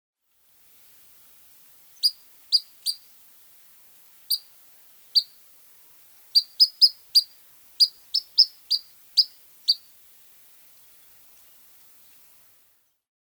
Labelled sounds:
Pygmy Nuthatch (Sitta pygmaea)
- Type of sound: call
- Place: Mount Laguna, Agua Dulce Creek, San Diego County, California, United States
- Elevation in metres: 1700
- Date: 2020-08-28 10:17
- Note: lone bird